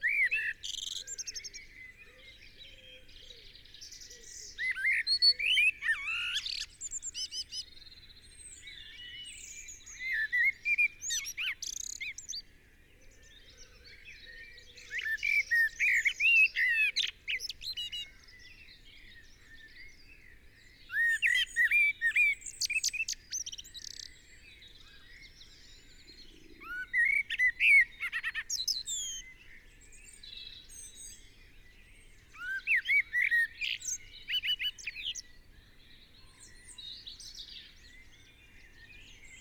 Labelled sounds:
Common Blackbird (Turdus merula)
- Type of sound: song